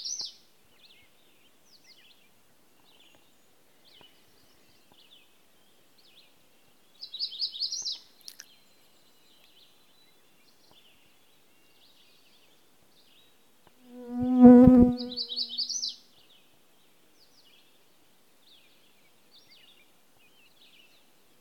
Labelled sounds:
Magnolia Warbler (Setophaga magnolia)
- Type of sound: song